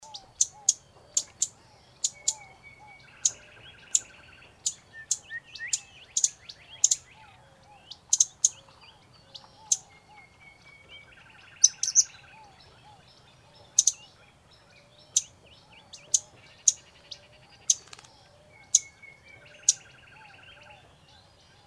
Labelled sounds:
Banded Wren (Thryophilus pleurostictus)
- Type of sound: alarm call, call, song
- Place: La Paz Department, Honduras
- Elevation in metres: 600
- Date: 2020-08-31 07:00